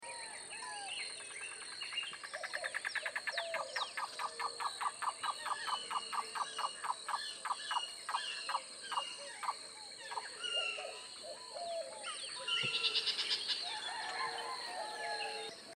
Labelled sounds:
Yellow-billed Cuckoo (Coccyzus americanus)
- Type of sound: call
- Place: Las Cabras, Álamos, Sonora, Mexico
- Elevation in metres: 300
- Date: 2019-07-24 06:27